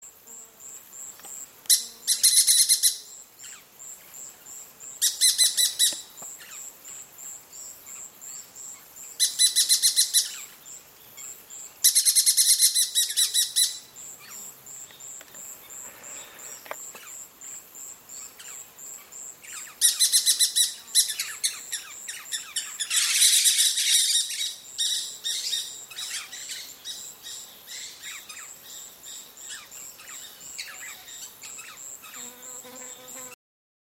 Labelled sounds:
Pfrimer's Parakeet (Pyrrhura pfrimeri)
- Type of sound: song
- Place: rio São Vicente, São Domingos, Goiás, Brazil
- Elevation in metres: 600
- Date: 2012-04-04 12:00